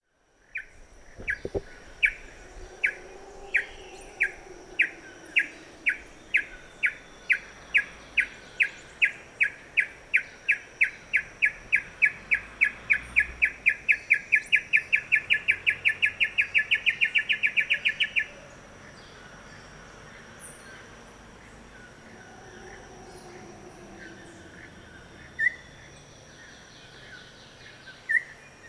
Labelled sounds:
Black-striped Sparrow (Arremonops conirostris)
- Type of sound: song
- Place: Arenal Observatory Lodge, Fortuna, Costa Rica
- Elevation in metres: 750
- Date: 2015-07-16 06:30
- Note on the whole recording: Song. In observatory garden. Seen; Black-mantled Howler's in background